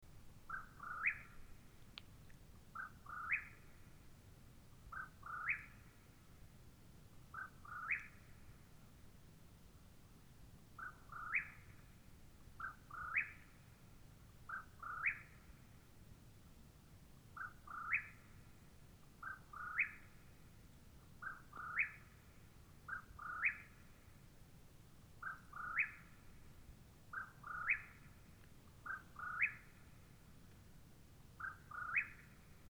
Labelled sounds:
Mexican Whip-poor-will (Antrostomus arizonae)
- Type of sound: song
- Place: Cibola National Forest (near Magdalena), Socorro County, New Mexico, United States
- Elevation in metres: 2600
- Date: 2015-05-23 09:30
- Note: This recording was made with a Zoom H6 digital recorder and a Sennheiser MKE-600 shotgun mic. Recording conditions were ideal and no processing has been applied to this file other than cropping out the sound of me turning the recorder on and off. I estimate that this bird was approximately 15m away from me at the time of the recording, presumably perched in a nearby conifer. There were many Mexican Whip-poor-wills calling in the canyon, more or less constantly, for hours